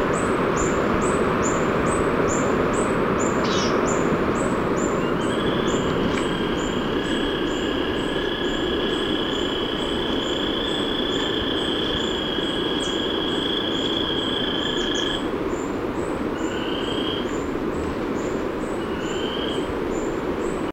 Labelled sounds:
Spillmann's Tapaculo (Scytalopus spillmanni)
- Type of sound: song, brzk, alternate song
- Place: Sucumbíos: Quebrada Las Ollas, Ecuador
- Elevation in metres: 2150
- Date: 1991-09-18 07:00